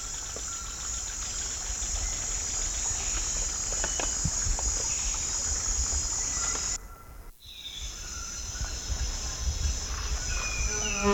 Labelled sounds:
Spot-winged Antbird (Myrmelastes leucostigma)
- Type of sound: song